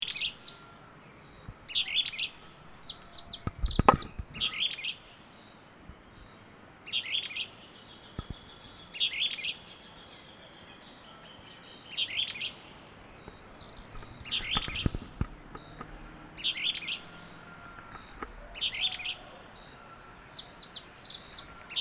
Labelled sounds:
Large Elaenia (Elaenia spectabilis)
- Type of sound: call, dawn song
- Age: adult
- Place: Foz do Iguaçu, Foz do Iguaçu, Paraná, Brazil
- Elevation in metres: 180
- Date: 2020-09-25 05:42